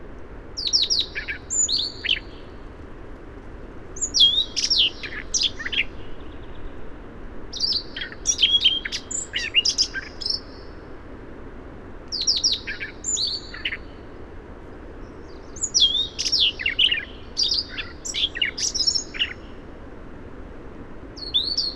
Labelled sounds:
Siberian Rubythroat (Calliope calliope)
- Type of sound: song